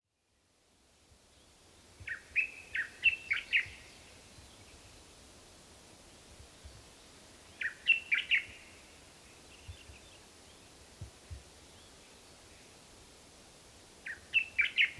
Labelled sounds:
White-spectacled Bulbul (Pycnonotus xanthopygos)
- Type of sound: song
- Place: Wadi Shis, Oman
- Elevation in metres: 320
- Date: 2022-02-14 06:30
- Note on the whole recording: Bird calling in tree above tent at dawn; not seen. Also rattle of Lesser Whitethroat from 1:10. High pass filter of 6db / 1000 Hz applied